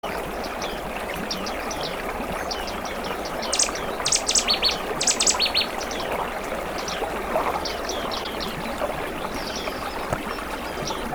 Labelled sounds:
Cetti's Warbler (Cettia cetti)
- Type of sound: song
- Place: Priyutnenskiy rayon, Respublika Kalmykiya, Russian Federation
- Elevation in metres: 10
- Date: 2017-04-14 07:30